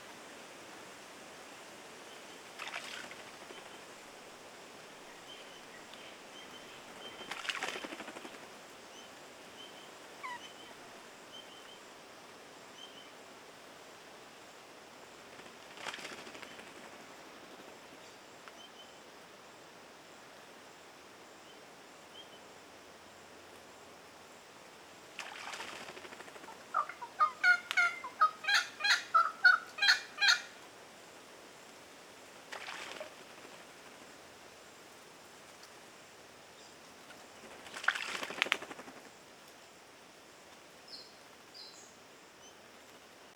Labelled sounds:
Little Wattlebird (Anthochaera chrysoptera)